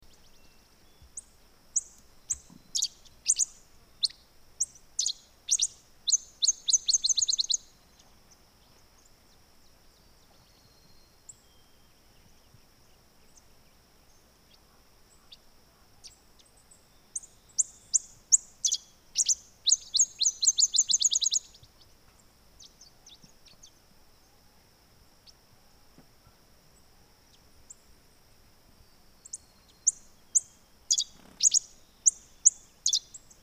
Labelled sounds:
Botteri's Sparrow (Peucaea botterii)
- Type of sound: call, song, chatter song
- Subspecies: arizonae
- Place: Buenos Aires National Wildlife Refuge, Pima County, Arizona, United States
- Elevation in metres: 1000
- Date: 2008-09-11